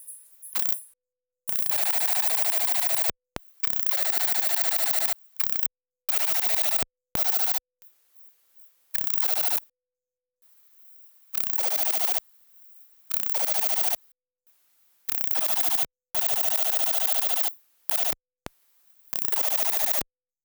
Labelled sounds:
Gennargentu Platycleis (Sardoplatycleis galvagnii)
- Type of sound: calling song
- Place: Sardinia, Nuoro, Desulo, Bruncu Spina, 1999-07-30, Italy
- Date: 1999-08-11